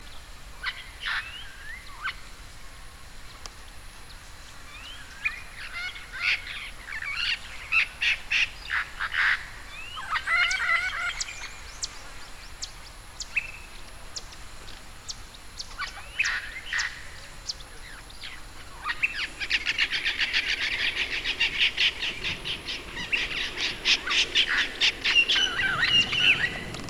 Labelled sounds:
White-fronted Amazon (Amazona albifrons)